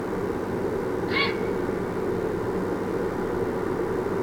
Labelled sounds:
Grey Heron (Ardea cinerea)
- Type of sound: nocturnal flight call
- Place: Grabels, Hérault, Occitanie, France
- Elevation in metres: 100
- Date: 2021-03-12 23:30
- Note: Grey heron no ?